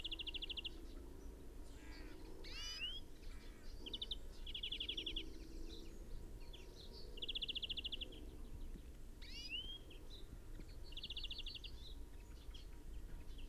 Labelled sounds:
European Greenfinch (Chloris chloris)
- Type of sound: song
- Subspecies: harrisoni
- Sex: male
- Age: adult
- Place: Ryedale Disrict, (near Helperthorpe), North Yorkshire, England, United Kingdom
- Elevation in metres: 80
- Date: 2020-08-04 07:40
- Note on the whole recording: Greenfinch song ... dpa 4060s in parabolic to MixPre3 ... not edited ... background noise